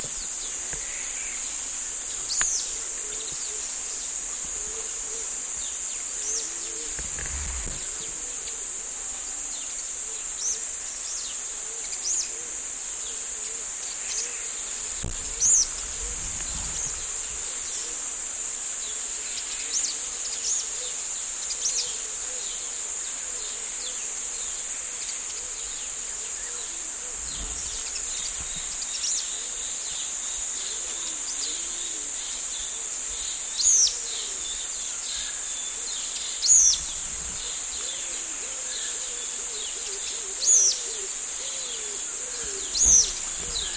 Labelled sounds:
Olive-backed Sunbird (Cinnyris jugularis)
- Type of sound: call
- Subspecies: teysmanni
- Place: Tanahjampea island, Indonesia
- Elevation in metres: 90
- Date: 2014-10-07 11:00
- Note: This subspecies usually split as Clement's Sunbird